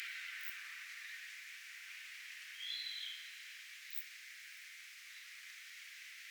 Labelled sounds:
Water Rail (Rallus aquaticus)
- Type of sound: nocturnal flight call
- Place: Dosolo (near Villastrada), Provincia di Mantova, Lombardia, Italy
- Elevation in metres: 20
- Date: 2020-10-09 23:23